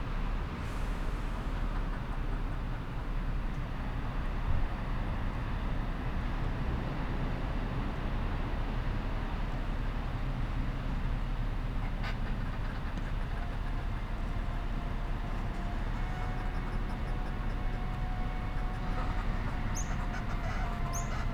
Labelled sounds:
Northern Fulmar (Fulmarus glacialis)
- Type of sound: call